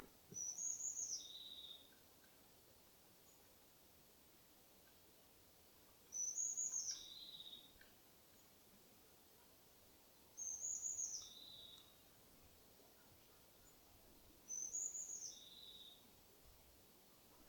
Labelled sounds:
European Crested Tit (Lophophanes cristatus)
- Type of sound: call, song
- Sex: male, uncertain
- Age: adult
- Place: Tjele, Viborg Municipality, Central Denmark Region, Denmark
- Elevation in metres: 40
- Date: 2021-04-03 11:37